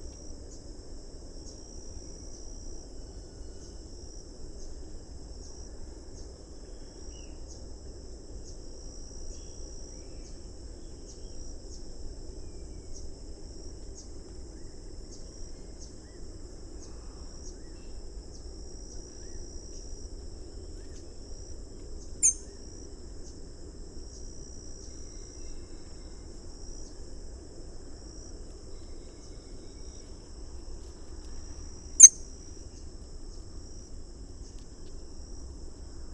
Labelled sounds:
Cinnamon-bellied Saltator (Saltator grandis)
- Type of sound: call